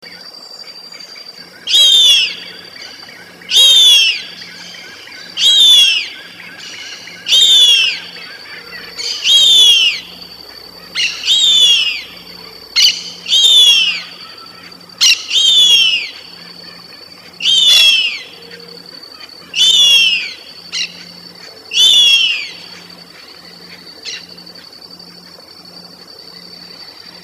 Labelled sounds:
Harpy Eagle (Harpia harpyja)
- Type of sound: call
- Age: juvenile
- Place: Barra do Bugres, Barra do Bugres, Mato Grosso, Brazil
- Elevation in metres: 280
- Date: 2010-08-31 16:30
- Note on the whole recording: The nest at Currupira das Araras